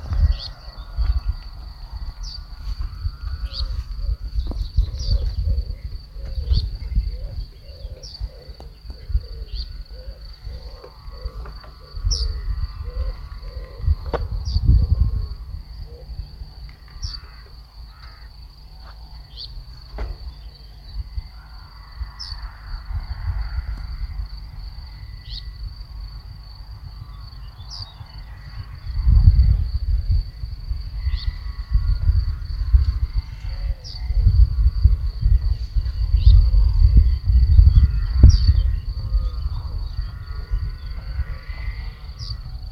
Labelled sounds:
Corn Bunting (Emberiza calandra)
- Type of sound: call